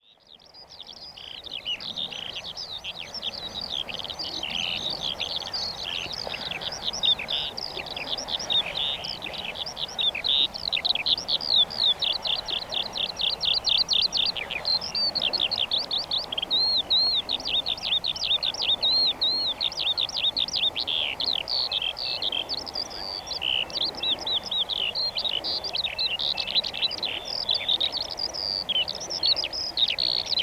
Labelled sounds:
Eurasian Skylark (Alauda arvensis)
- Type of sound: song
- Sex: male
- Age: adult
- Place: Helnæs Made, Assens Municipality, Region of Southern Denmark, Denmark
- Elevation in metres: 0
- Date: 2023-04-04 11:00